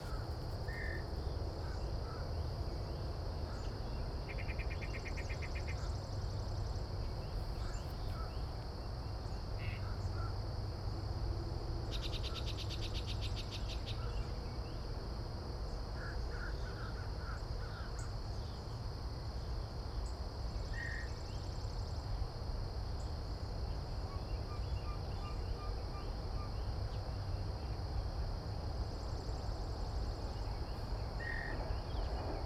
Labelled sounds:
Yellow-breasted Chat (Icteria virens)
- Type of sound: song
- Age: adult
- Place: Kentland Community Center, Landover, Maryland, United States
- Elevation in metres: 20
- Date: 2020-06-09 08:03
- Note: Bird perched then flying between high viney brush piles, near meadow and stream, on a sunny morning. No recording modification